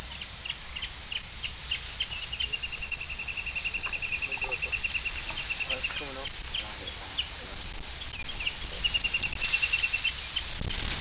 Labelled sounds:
Reed Parrotbill (Calamornis heudei)
- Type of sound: song
- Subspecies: polivanovi
- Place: Shanghai, Shanghai Shi, China
- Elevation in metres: 0
- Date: 2017-04-22 16:00